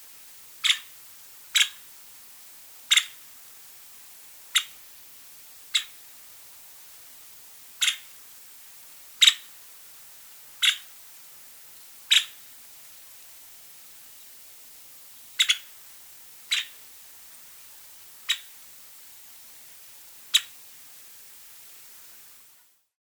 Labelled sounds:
Nuttall's Woodpecker (Dryobates nuttallii)
- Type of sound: call